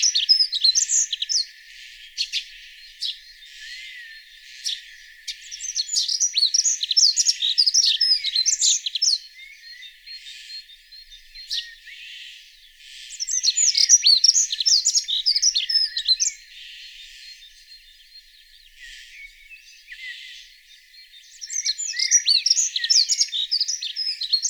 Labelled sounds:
Dunnock (Prunella modularis)
- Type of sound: song